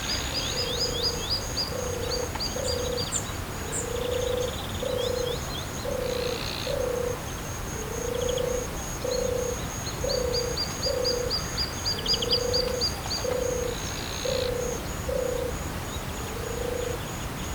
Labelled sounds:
European Turtle Dove (Streptopelia turtur)
- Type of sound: song
- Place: Mata Nacional das Dunas de Vila Real de Santo António (near Vila Real de Santo António), Vila Real de Santo António, Faro, Portugal
- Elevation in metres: 0
- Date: 2019-06-28 11:12